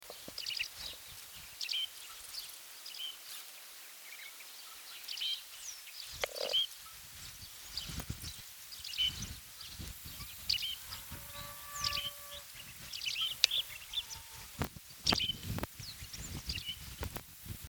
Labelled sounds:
Great Grey Shrike (Lanius excubitor)
- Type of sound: call
- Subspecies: algeriensis
- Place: Oued Massa, Atlantic coast, Morocco
- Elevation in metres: 20
- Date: 2009-02-18 16:30